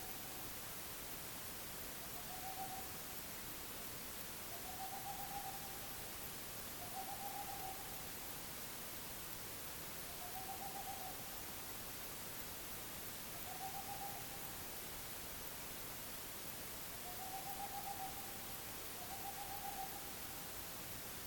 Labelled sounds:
Boreal Owl (Aegolius funereus)